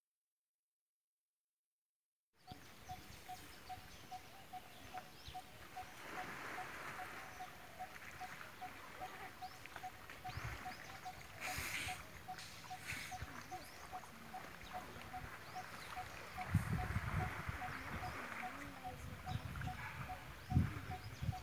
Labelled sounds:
Coppersmith Barbet (Psilopogon haemacephalus)
- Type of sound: song